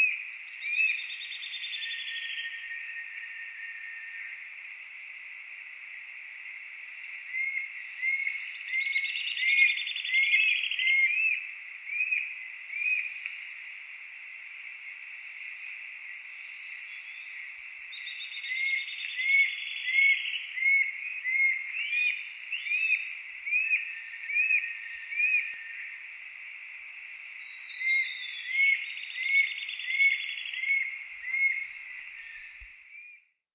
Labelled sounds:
Sclater's Antwren (Myrmotherula sclateri)
- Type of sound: song